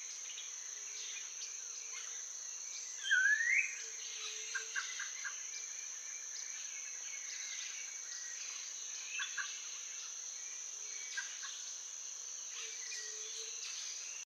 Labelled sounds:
Clay-colored Thrush (Turdus grayi)